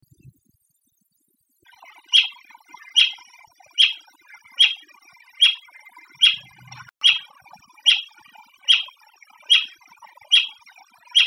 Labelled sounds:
Brasilia Tapaculo (Scytalopus novacapitalis)
- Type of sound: song
- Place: Serra da Canastra, Minas Gerais, Brazil
- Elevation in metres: 1500
- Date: 2006-01-07 09:00
- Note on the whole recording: Pauline's first recording!